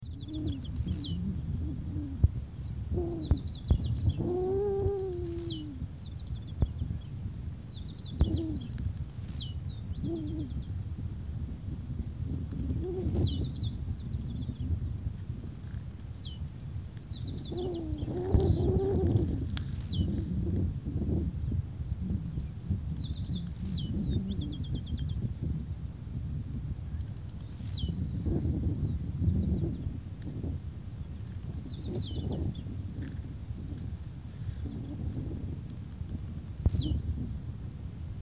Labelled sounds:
Blue-black Grassquit (Volatinia jacarina)
- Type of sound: song
- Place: Bustinza, Iriondo, Santa Fe, Argentina
- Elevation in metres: 80
- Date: 2005-01-05 15:00